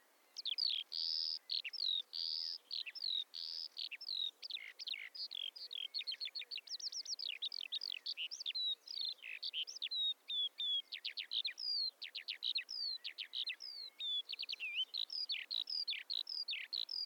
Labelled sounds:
Eurasian Skylark (Alauda arvensis)
- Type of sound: song
- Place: Brissund, Gotland, Sweden
- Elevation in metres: 0
- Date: 2015-05-26 07:37